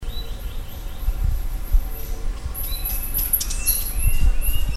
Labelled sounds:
Red-billed Emerald (Chlorostilbon gibsoni)
- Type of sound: song
- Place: Parque Nacional Natural Macuira, Colombia
- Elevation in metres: 500
- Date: 2005-07-05 08:00